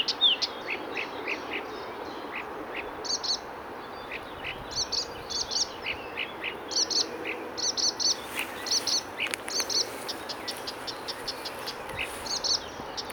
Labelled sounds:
Blyth's Reed Warbler (Acrocephalus dumetorum)
- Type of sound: song